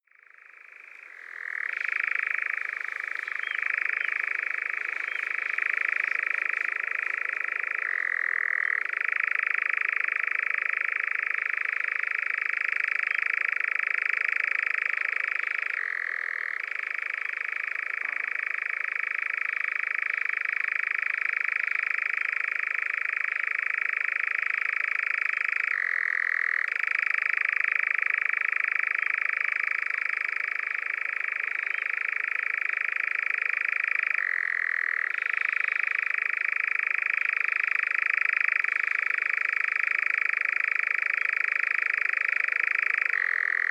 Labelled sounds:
European Nightjar (Caprimulgus europaeus)
- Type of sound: call, song
- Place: Bleekersvallei (near De Koog), Texel, Noord-Holland, Netherlands
- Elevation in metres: 10
- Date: 2021-05-28 23:11